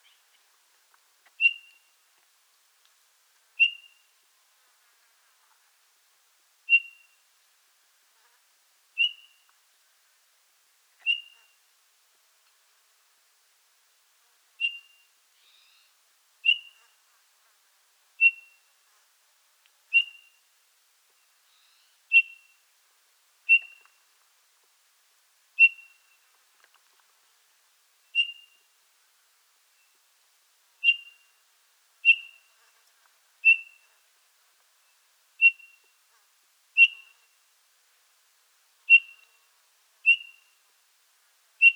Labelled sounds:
Townsend's Solitaire (Myadestes townsendi)